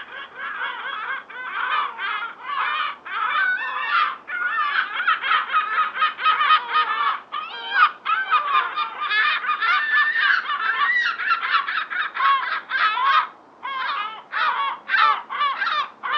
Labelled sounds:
Lesser Black-backed Gull (Larus fuscus)
- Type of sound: flight call